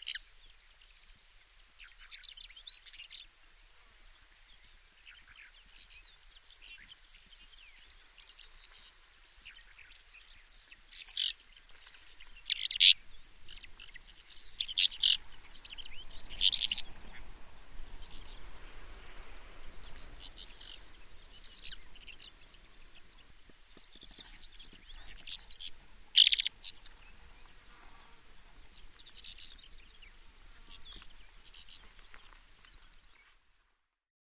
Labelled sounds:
Bimaculated Lark (Melanocorypha bimaculata)
- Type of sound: call